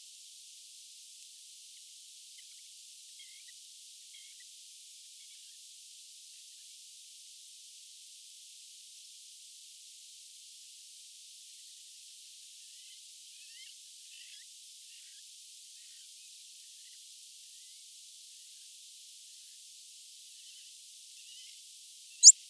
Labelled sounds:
Glacier Finch (Idiopsar speculifer)
- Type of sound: call